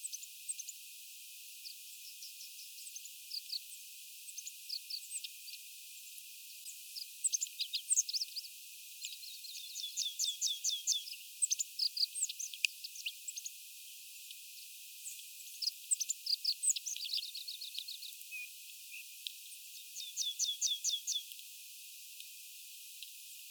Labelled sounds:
White-capped Bunting (Emberiza stewarti)
- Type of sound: song